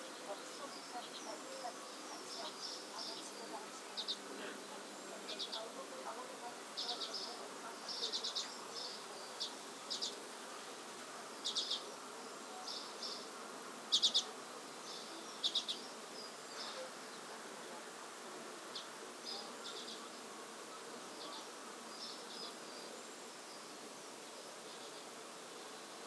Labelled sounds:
Lesser Redpoll (Acanthis cabaret)
- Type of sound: call, flight call
- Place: Knott End-on-Sea, Fylde, Lancashire, England, United Kingdom
- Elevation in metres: 0
- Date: 2018-06-25 06:05